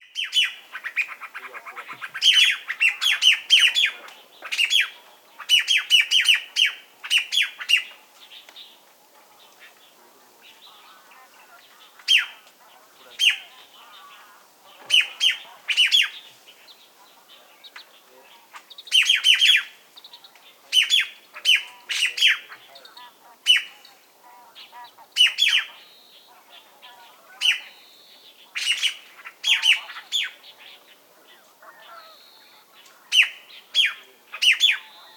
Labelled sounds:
Masked Laughingthrush (Pterorhinus perspicillatus)
- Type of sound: call
- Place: Jiujiang, Jiangxi, China
- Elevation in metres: 20
- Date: 2024-01-28 11:07